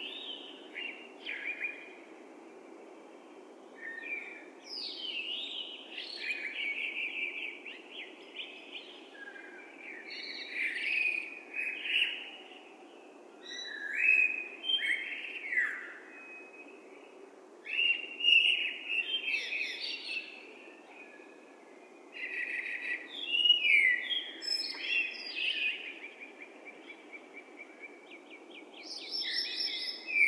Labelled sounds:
Chinese Blackbird (Turdus mandarinus)
- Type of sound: dawn song